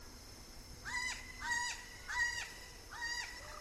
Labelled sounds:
Cuban Crow (Corvus nasicus)
- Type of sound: call
- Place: 3km south of Najasa, Camaguey, Cuba
- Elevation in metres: 123
- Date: 2010-12-08 17:50